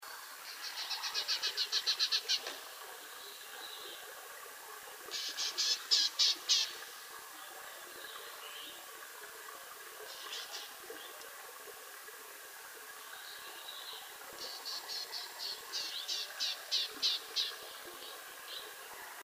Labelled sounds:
Bell's Vireo (Vireo bellii)
- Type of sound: scold
- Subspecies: pusillus
- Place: Arroyo La Bocana, Ensenada, Baja California, Mexico
- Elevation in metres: 300
- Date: 2021-04-20 08:52